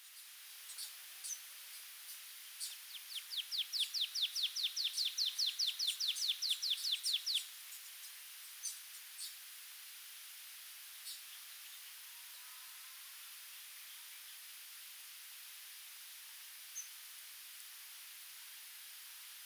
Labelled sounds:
Red-winged Prinia (Prinia erythroptera)
- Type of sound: call, song
- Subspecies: erythroptera
- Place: Dindefelo-Segou, Kédougou, Senegal
- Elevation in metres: 160
- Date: 2018-02-27 17:15
- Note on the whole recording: Singing at start of recording and at 1:13, also a few calls